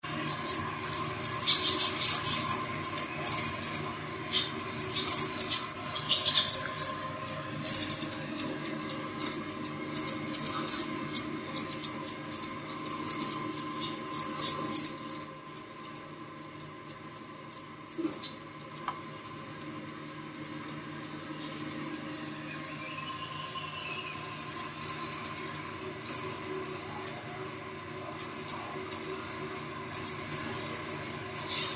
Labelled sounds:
Violet-headed Hummingbird (Klais guimeti)
- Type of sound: call
- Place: Arenal Observatory Lodge, Fortuna, Costa Rica
- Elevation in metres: 175
- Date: 2003-07-13
- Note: Called as it hovered from flower to flower, digitized from an old video. First thought to be a Fork-tailed Emerald (now Canivet's Emerald) but that is a Pacific Slope bird and just out of range though there are reports now from the Arenal area. Doesn't sound right for a Chlorostilbon call and after looking into it some more and going back to the original video I can see where it is a Violet-headed Hummingbird female, it has more of a spot behind the eye than a white streak